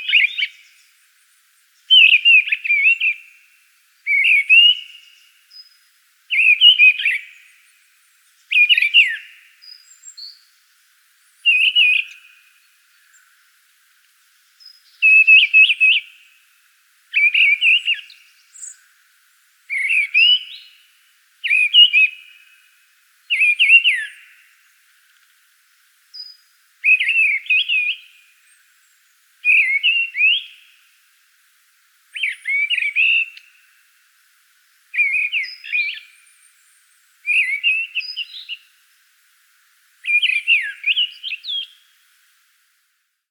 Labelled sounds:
Mistle Thrush (Turdus viscivorus)
- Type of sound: song